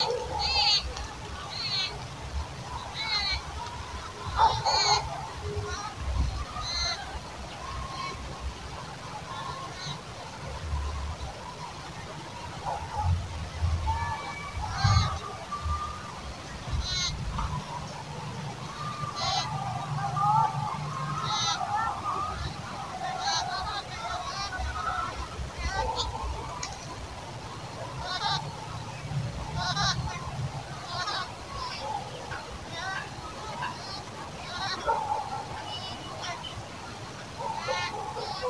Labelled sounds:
Large Grey Babbler (Argya malcolmi)
- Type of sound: begging call, call
- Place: Parbhani, Parbhani, Maharashtra, India
- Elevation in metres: 400
- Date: 2021-12-14 16:30